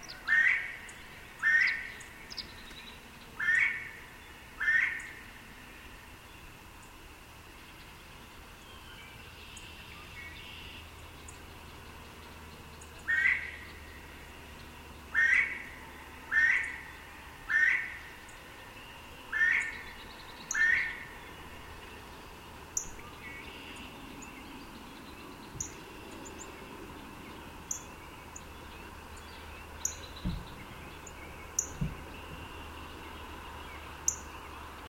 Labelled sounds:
Northern Bobwhite (Colinus virginianus)
- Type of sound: call